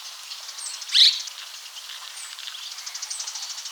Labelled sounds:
Red-rumped Swallow (Cecropis daurica)
- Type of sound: call, flight call
- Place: Parque Nacional de Monfragüe (near Torrejón el Rubio), Cáceres, Extremadura, Spain
- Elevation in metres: 260
- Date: 2018-07-01 07:00